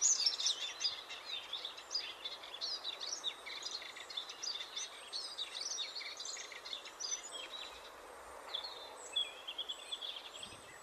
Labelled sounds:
Melodious Warbler (Hippolais polyglotta)